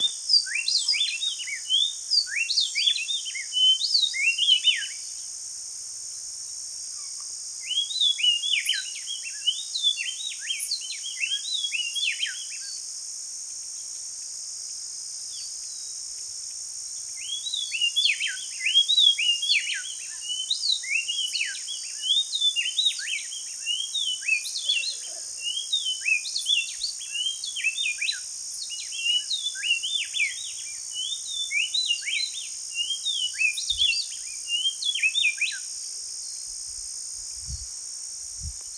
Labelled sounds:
Spot-breasted Wren (Pheugopedius maculipectus)
- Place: Laguna del Castillo, Xalapa, Ver., Mexico
- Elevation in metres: 1100
- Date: 2021-08-09 10:00
- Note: A couple of birds singing from a bushes in a second growth, near a lagoon